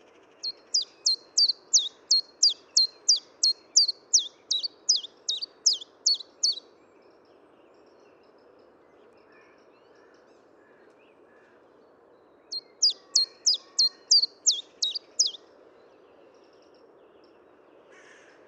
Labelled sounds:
Common Chiffchaff (Phylloscopus collybita)
- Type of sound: song